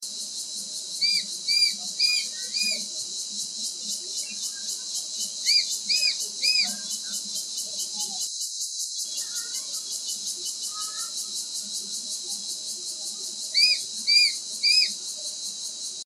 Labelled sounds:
Besra (Accipiter virgatus)
- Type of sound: begging call, call
- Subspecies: fuscipectus
- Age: juvenile
- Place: National Taiwan University, Taipei City, Taiwan
- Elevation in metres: 20
- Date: 2013-08-07 11:30
- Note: Newly fledged juvenile. Suppose to be begging call for foodl